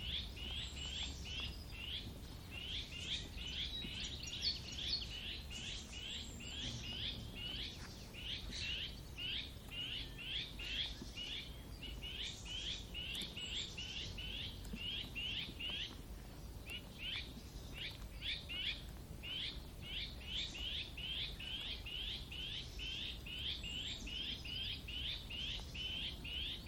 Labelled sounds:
Common Whitethroat (Curruca communis)